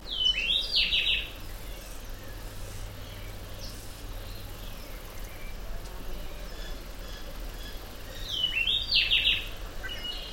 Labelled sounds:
Happy Wren (Pheugopedius felix)
- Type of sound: begging call, song
- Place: Mazatepec, Morelos, Mexico
- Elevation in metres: 950
- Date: 2016-07-03 13:30
- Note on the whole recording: WILDTRONICS MONO AMPLIFIED TASCAM DR05